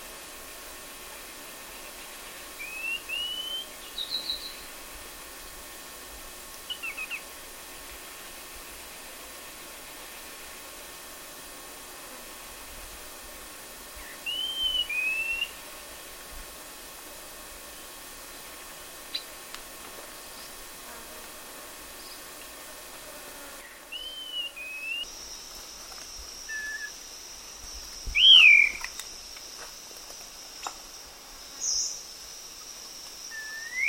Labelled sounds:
Streaked Wren-Babbler (Gypsophila brevicaudata)
- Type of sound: call, song
- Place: Bokor National Park, Kampot Province, Cambodia
- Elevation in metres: 950
- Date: 2016-02-12 09:30